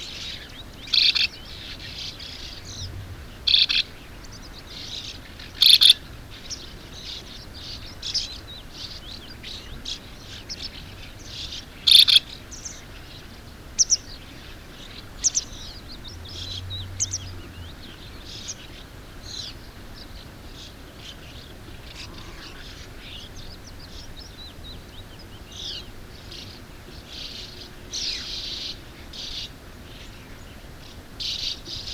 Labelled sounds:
Sand Martin (Riparia riparia)